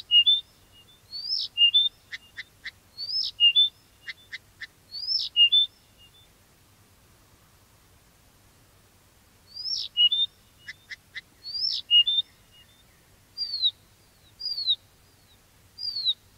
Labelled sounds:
Blyth's Reed Warbler (Acrocephalus dumetorum)